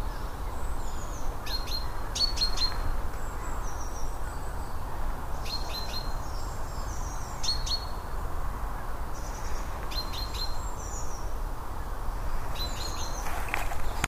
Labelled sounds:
Great Tit (Parus major)
- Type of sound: call